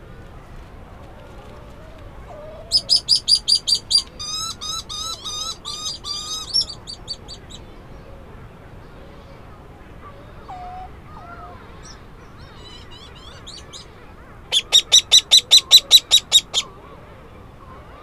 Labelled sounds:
Black-winged Petrel (Pterodroma nigripennis)
- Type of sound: call